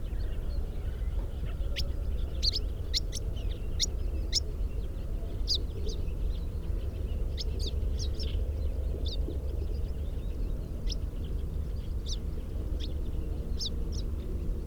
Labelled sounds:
Ethiopian Swallow (Hirundo aethiopica)
- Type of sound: call, song
- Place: Mairi (near Maiduguri), Jere, Borno, Nigeria
- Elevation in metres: 320
- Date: 2022-04-02 17:30